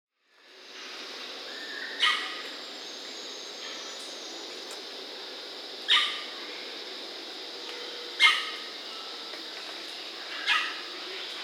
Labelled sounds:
Bower's Shrikethrush (Colluricincla boweri)
- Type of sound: call
- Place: Tully Falls National Park, Queensland, Australia
- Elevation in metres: 900
- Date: 2020-01-20 08:00